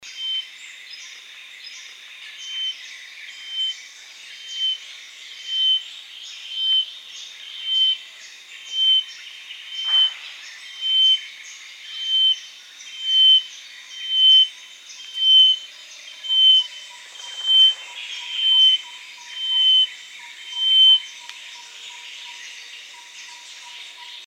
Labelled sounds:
Black-faced Rufous Warbler (Bathmocercus rufus)
- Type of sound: song
- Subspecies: vulpinus
- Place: Rondo Retreat garden and nearby trail system, Kakamega Forest, Kakamega County, Kenya
- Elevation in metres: 1600
- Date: 2018-11-22 08:04